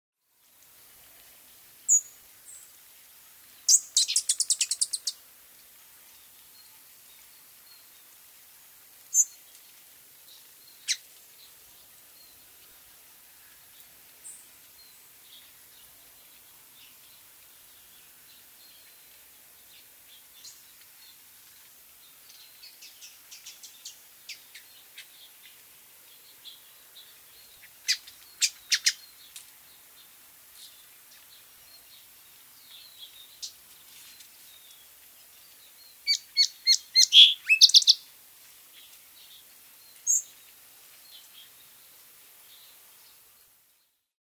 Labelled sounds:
Song Sparrow (Melospiza melodia)
- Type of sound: call, song
- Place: Otay Lakes, San Diego Co., California, United States
- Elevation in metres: 140
- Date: 2020-08-19 08:05